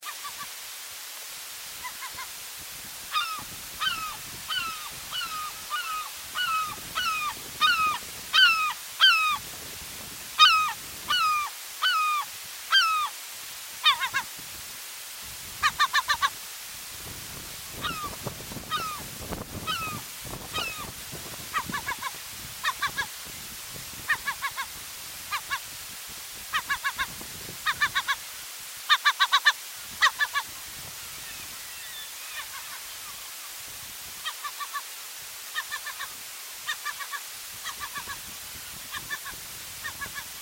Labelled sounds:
American Herring Gull (Larus smithsonianus)
- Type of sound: alarm call, call, flight call
- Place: Brier Island, Nova Scotia, Canada
- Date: 2015-07-05 11:10
- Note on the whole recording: The same third colony at the Western Lighthouse. Three recordings pasted together, each cut short by the regular blasts of the fog horn at the lighthouse. One gull was chasing, circling, and diving at us as we approached the colony and others progressively joined in. The colony was in a state of alarm